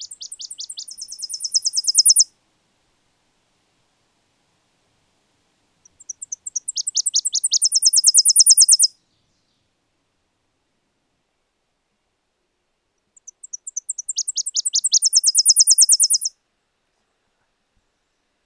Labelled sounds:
Tennessee Warbler (Leiothlypis peregrina)
- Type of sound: song